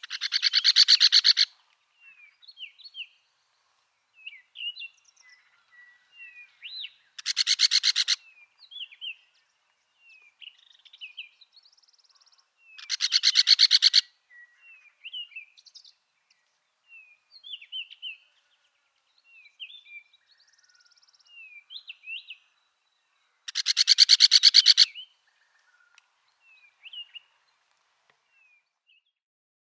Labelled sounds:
Cardinal Woodpecker (Dendropicos fuscescens)
- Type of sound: call